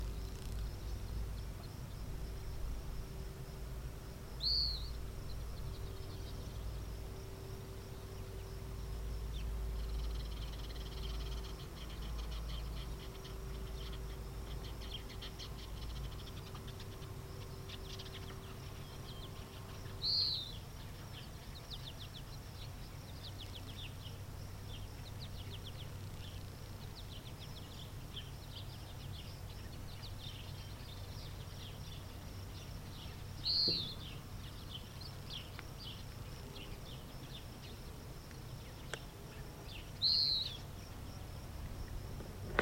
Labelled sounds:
Western Wood Pewee (Contopus sordidulus)
- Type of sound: song
- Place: Berger and Hay Lake Rds, Glacier County, Montana, United States
- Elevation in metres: 1300
- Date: 2015-06-04 09:39